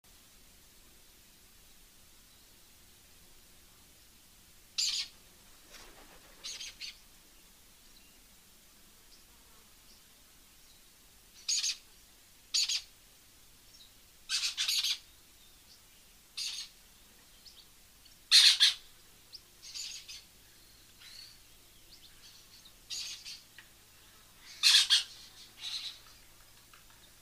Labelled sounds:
Lesser Kestrel (Falco naumanni)
- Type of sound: call, flight call
- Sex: female, male
- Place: la lantejuela, sevilla, andalucía, Spain
- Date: 2016-03-17
- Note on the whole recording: parte 9 de 15. Grabación realizada en una sala de un cortijo semiderrumbado en la que al menos se están disputando 4 huecos donde criar. En este momento las parejas se acaban de formar y se están haciendo con los sitios de nidificación, por lo cual hay frecuentes peleas. También se escuchan ceremonias de cortejo y cópulas. Una pareja de abubillas también ronda la zona, y algunas grajillas, éstas últimas desacostumbradamente silentes. La zona de la Lantejuela cuenta con bastantes cortijos en ruinas rodeados de olivar de secano y trigales que son un importante reducto para estos falcónidos